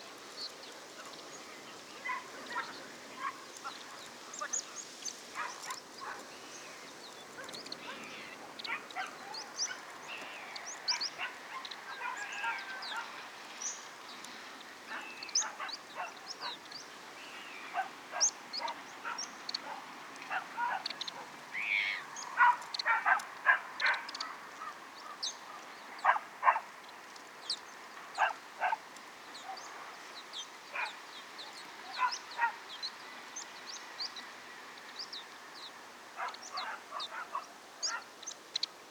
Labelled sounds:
Lapland Longspur (Calcarius lapponicus)